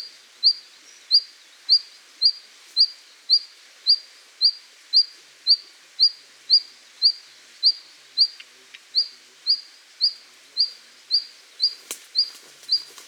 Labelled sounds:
Red-flanked Bluetail (Tarsiger cyanurus)